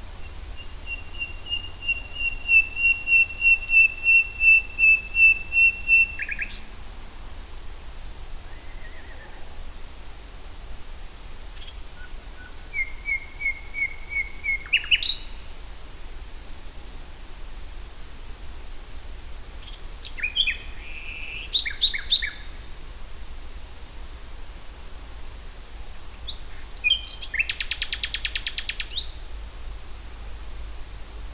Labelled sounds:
Common Nightingale (Luscinia megarhynchos)
- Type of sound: song